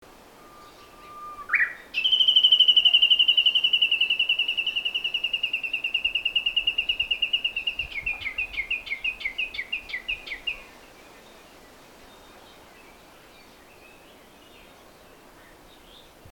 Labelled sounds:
Japanese Bush Warbler (Horornis diphone)
- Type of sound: trill
- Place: Waikamoi Reserve, Haleakala, Maui Island, Hawaii, United States
- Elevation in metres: 1850
- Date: 2010-06-21 11:00
- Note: Introduced on Hawaii. Not sure about the subspecies. Common by voice